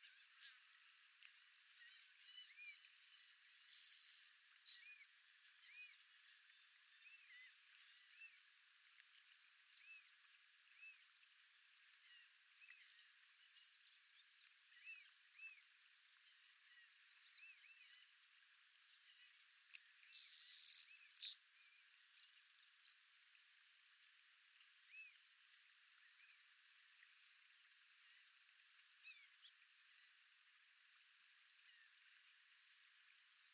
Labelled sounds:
Savannah Sparrow (Passerculus sandwichensis)
- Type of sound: song